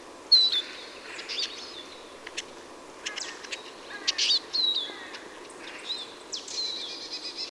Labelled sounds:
Eurasian Siskin (Spinus spinus)